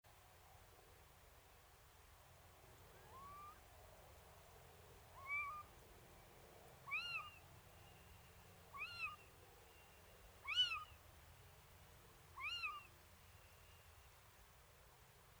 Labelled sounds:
Little Owl (Athene noctua)
- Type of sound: call
- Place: La Janda (near Medina-Sidonia), Cádiz, Andalucía, Spain
- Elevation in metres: 260
- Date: 2017-12-18